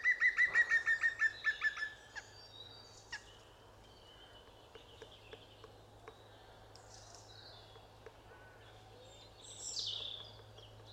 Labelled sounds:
European Green Woodpecker (Picus viridis)